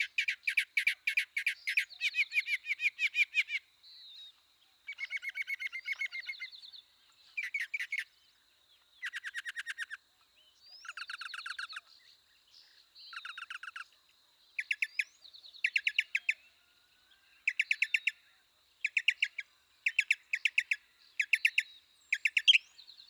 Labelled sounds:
Northern Mockingbird (Mimus polyglottos)